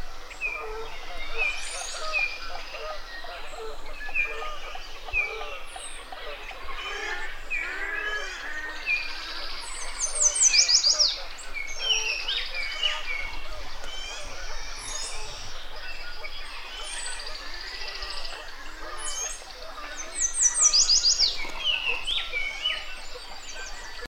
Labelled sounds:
Baltimore Oriole (Icterus galbula)
- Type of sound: song